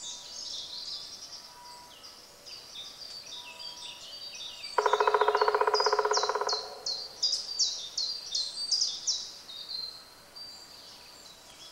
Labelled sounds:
Black Woodpecker (Dryocopus martius)